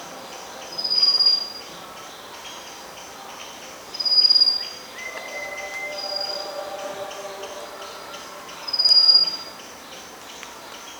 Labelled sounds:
Rufous-faced Warbler (Abroscopus albogularis)
- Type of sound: song
- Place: Namaxia District, Taiwan
- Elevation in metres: 550
- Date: 2021-01-01 07:00